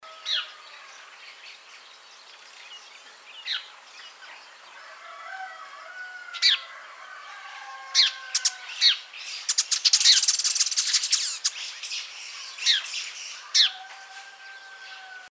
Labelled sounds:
Little Weaver (Ploceus luteolus)
- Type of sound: call, song
- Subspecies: kavirondensis
- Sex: male
- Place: Sandia Lodge nr Lake Baringo, Kenya
- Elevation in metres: 1000
- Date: 2018-11-20 06:02